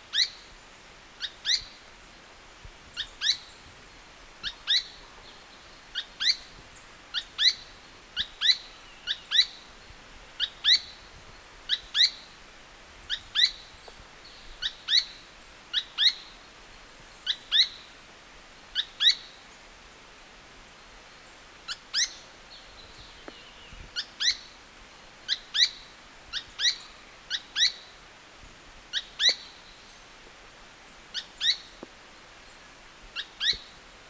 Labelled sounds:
Azara's Spinetail (Synallaxis azarae)
- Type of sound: call